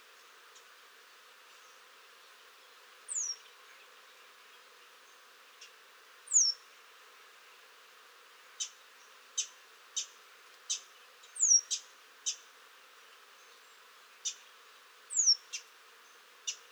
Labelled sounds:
Fan-tailed Warbler (Basileuterus lachrymosus)
- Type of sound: call